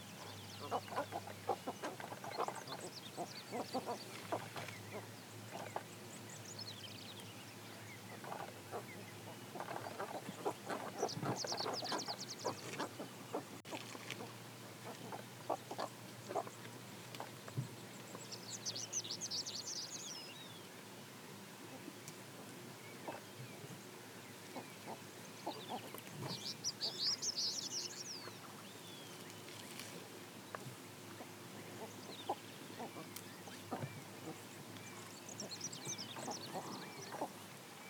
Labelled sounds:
Western Cattle Egret (Bubulcus ibis)
- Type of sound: call
- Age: adult
- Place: Samburu National Reserve, Samburu County, Kenya
- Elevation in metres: 850
- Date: 2018-12-13 07:17
- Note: Birds calling as they follow elephants in grass and saltbush. Recording extracted from camera video. Amplified using Audacity